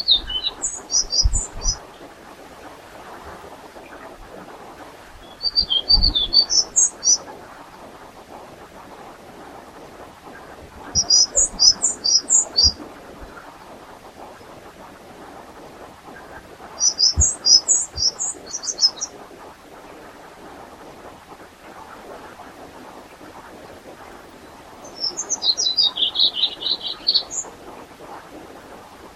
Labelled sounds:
Semicollared Flycatcher (Ficedula semitorquata)